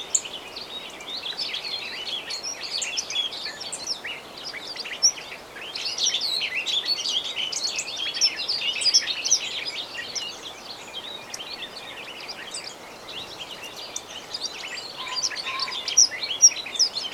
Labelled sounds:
Rustic Bunting (Emberiza rustica)
- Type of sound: song